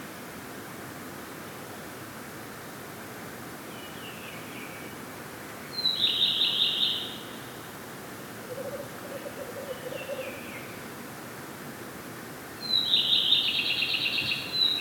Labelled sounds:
Common Redstart (Phoenicurus phoenicurus)
- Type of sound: song